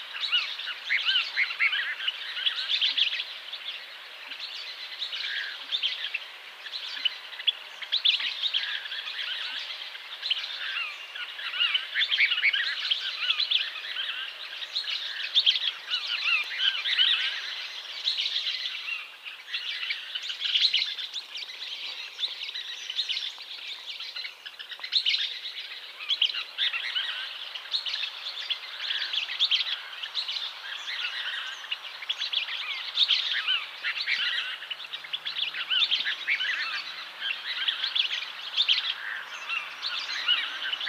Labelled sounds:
Cassin's Kingbird (Tyrannus vociferans)
- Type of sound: dawn song